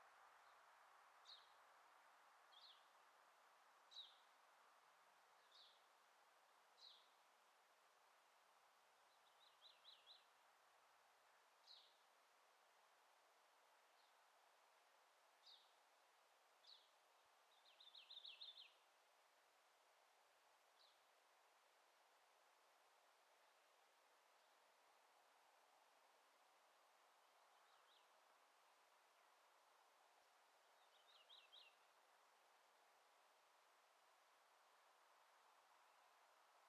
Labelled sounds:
Painted Whitestart (Myioborus pictus)
- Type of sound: call, song
- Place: Bear Canyon Picnic Area, Mount Lemmon, Pima County, Arizona, United States
- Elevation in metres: 1800
- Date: 2016-04-26 19:20
- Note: Recording filtered and spliced to remove other sounds